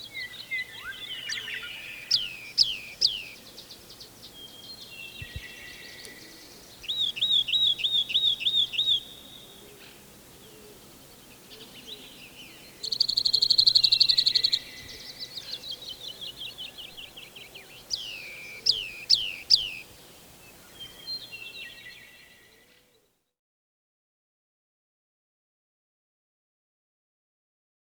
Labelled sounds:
Rock Wren (Salpinctes obsoletus)
- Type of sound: song